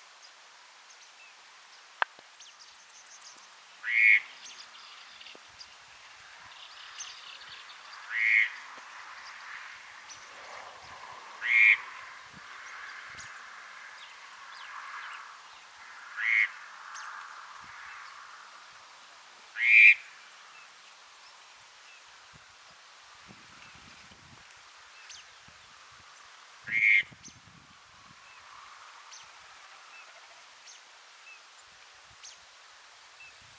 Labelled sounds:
Chalk-browed Mockingbird (Mimus saturninus)
- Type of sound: call